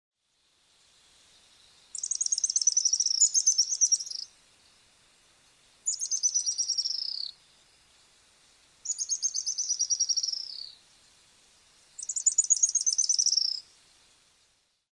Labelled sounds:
Araucaria Tit-Spinetail (Leptasthenura setaria)
- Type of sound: Song
- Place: Ciudad de Sao Francisco de Paula, Rio Grande do Sul, Argentina